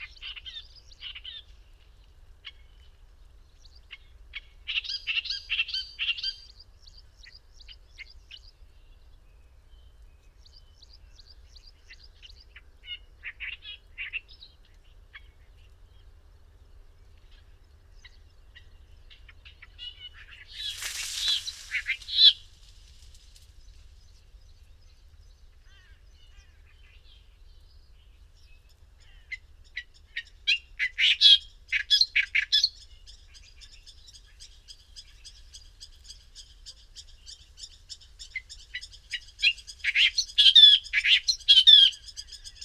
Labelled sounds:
Clamorous Reed Warbler (Acrocephalus stentoreus)
- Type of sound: song